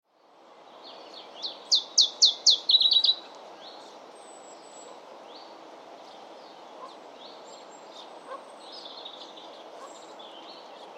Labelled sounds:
Iberian Chiffchaff (Phylloscopus ibericus)
- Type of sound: song
- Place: Sisalde, Ames, A Coruña, Galicia, Spain
- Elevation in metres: 30
- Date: 2022-02-25 13:00